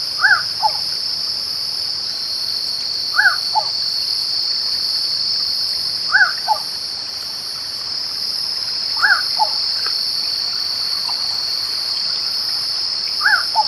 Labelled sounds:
Sungrebe (Heliornis fulica)
- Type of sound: song